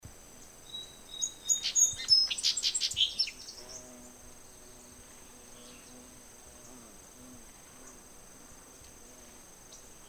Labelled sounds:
Song Sparrow (Melospiza melodia)
- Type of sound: song
- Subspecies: fallax
- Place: San Bernardino National Wildlife Refuge, Cochise County, Arizona, United States
- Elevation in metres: 1100
- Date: 2011-05-11 09:06